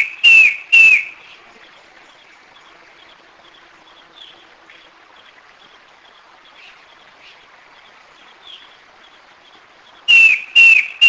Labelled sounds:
Blue-lored Antbird (Percnostola immaculata)
- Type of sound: song